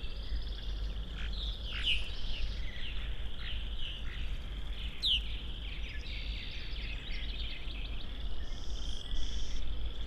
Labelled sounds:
Purple Martin (Progne subis)